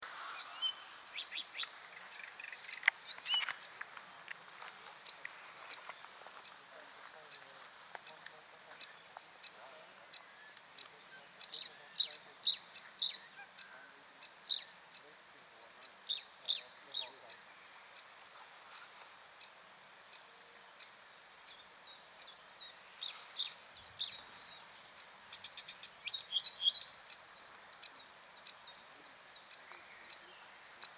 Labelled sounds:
Blyth's Reed Warbler (Acrocephalus dumetorum)
- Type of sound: song
- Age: adult
- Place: Langs de Raephorst, near Voorschoten, Zuid-Holland, Netherlands
- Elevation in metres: 0
- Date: 2020-06-03 20:15
- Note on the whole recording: Singing bird in top of reed, brambles and small trees along a canal next to the railroad track. Bird seen well and often perched fully exposed while singing, only to drop down into the lower parts of the reed when a train passed by. This vagrant bird was found earlier that morning. Several Blyth's reed warblers were seen in The Netherlands in this period, with warm weather and winds from the east. This recording was on the night when the weather and winds turned: cloudier and colder with winds no longer from the east. Recording made with internal microphone of Edirol R09-HR, during a twitch with 10 to 20 other people; you can hear them talking and photographing throughout this recording. Recording was editted slightly to remove low frequency noise from talking people and electricity wires from the nearby pylons